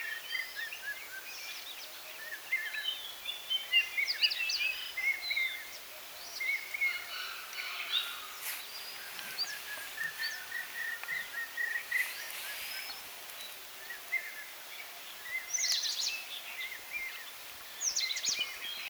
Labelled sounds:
Common Hawk-Cuckoo (Hierococcyx varius)